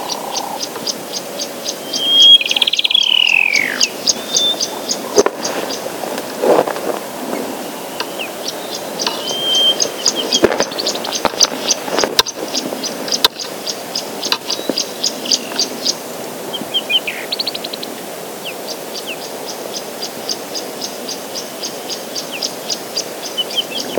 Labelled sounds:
Karoo Prinia (Prinia maculosa)
- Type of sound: call
- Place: bantoeshoek, Middelburg, Eastern Cape, South Africa
- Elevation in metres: 1400
- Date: 2017-01-23 09:00
- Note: Karoo Prinia calling in back ground while doing African Rock Pipit recording (see XC384680)